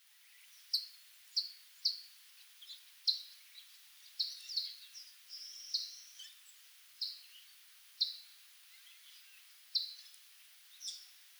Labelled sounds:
Red-shouldered Cuckooshrike (Campephaga phoenicea)
- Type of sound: call
- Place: Forêt de Sangako, Toubacouta, Senegal
- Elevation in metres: 20
- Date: 2017-06-19 07:30